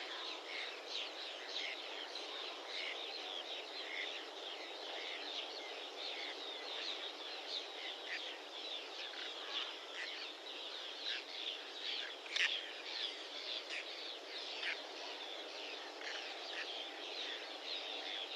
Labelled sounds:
Whiskered Tern (Chlidonias hybrida)